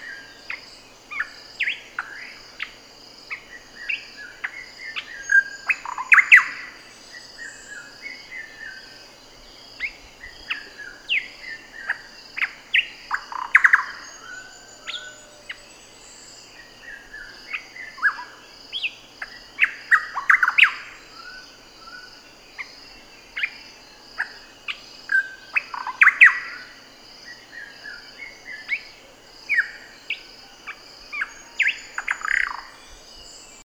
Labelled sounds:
Eastern Nicator (Nicator gularis)
- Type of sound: song